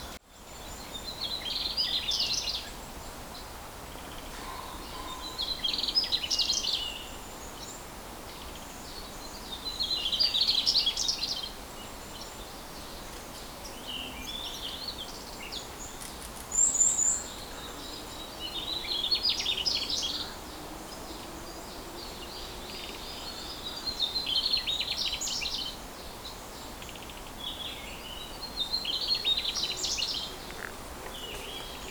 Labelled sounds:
Mugimaki Flycatcher (Ficedula mugimaki)
- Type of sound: song
- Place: Wolpyeong-dong area, West Daejeon, South Korea
- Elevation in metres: 50
- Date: 2018-05-08 08:30